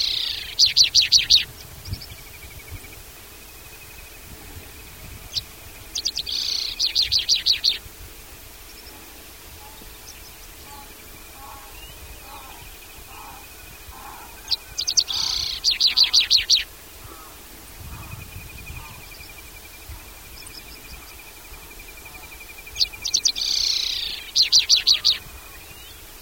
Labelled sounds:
Puna Pipit (Anthus brevirostris)
- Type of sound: song